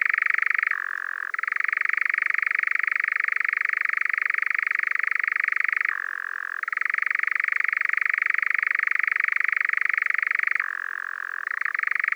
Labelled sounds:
European Nightjar (Caprimulgus europaeus)
- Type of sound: song